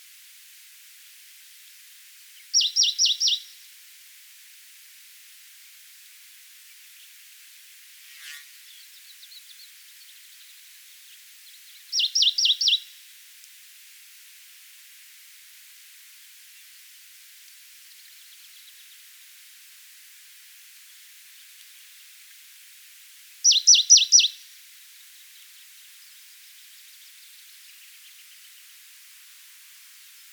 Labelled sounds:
Dusky Warbler (Phylloscopus fuscatus)
- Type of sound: song